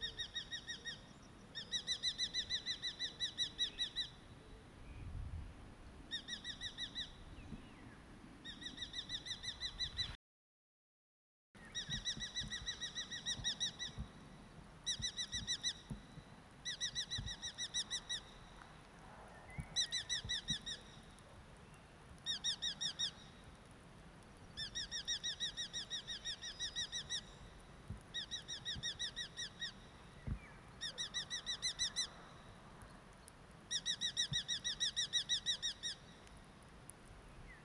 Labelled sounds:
Eurasian Hobby (Falco subbuteo)
- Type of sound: flight call